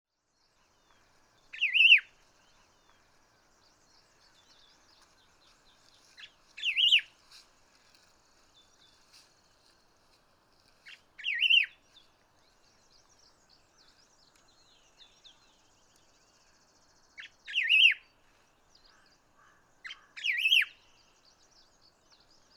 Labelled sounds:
Variegated Laughingthrush (Trochalopteron variegatum)